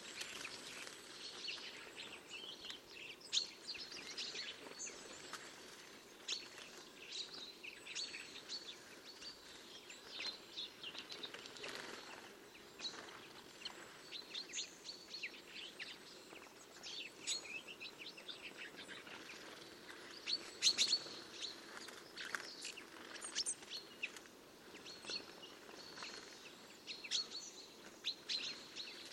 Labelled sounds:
Common Chaffinch (Fringilla coelebs)
- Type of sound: call